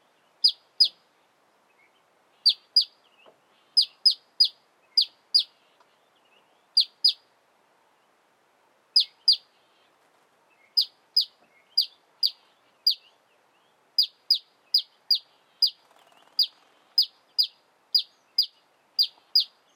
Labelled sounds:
Malachite Sunbird (Nectarinia famosa)